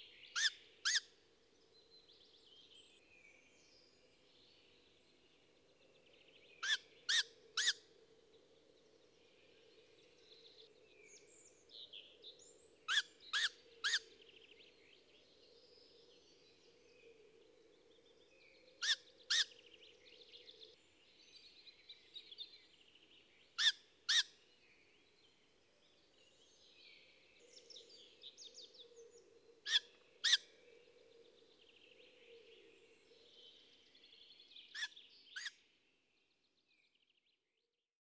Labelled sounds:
Great Grey Owl (Strix nebulosa)
- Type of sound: begging call